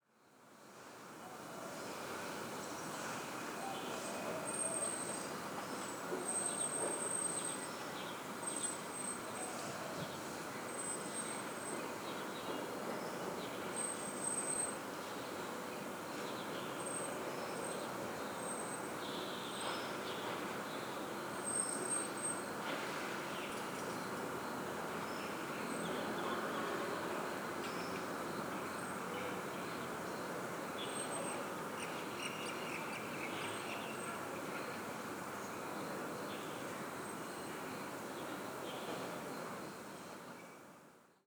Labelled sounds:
Japanese Tit (Parus minor)
- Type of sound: call
- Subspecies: minor
- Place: Tianlin Community, Shanghai, China
- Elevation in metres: 10
- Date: 2022-11-01 08:03
- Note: unattended recording, urban habitat high pitch flat calls around 8.5kHz